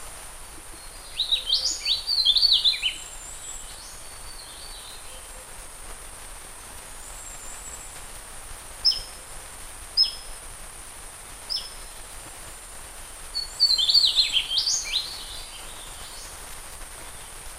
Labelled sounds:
Javan Tesia (Tesia superciliaris)
- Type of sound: call, song
- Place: Ciboadas, Jawa Barat, Indonesia
- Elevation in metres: 1600
- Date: 2001-09-08 09:50
- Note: 3 birds in undergrowth along summit trail at 1700m